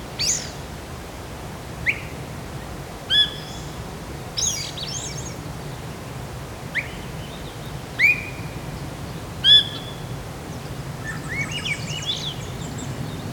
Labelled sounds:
Swainson's Thrush (Catharus ustulatus)